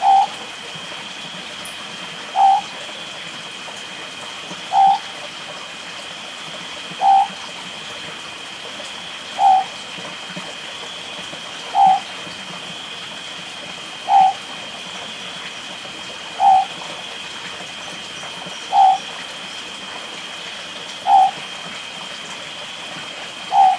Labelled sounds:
Long-whiskered Owlet (Xenoglaux loweryi)
- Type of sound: song